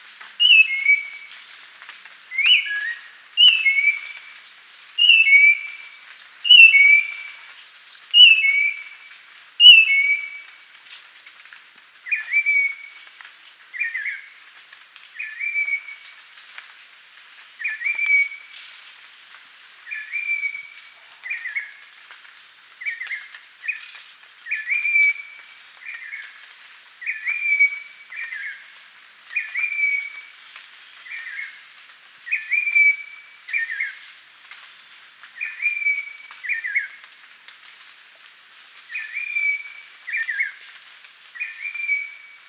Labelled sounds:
White-breasted Wood Wren (Henicorhina leucosticta)
- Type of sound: song